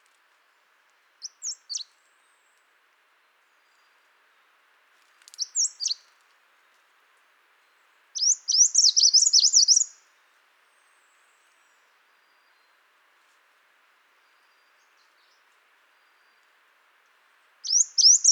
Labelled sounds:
Hartert's Leaf Warbler (Phylloscopus goodsoni)
- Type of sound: call, song
- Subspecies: fokiensis
- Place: Wuyi Shan, Jiangxi, China
- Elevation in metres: 1600
- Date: 2011-04-09 10:00
- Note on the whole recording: Evergreen broadleaf shrubland with scattered pines. Normalised, 12dB HP 1kHz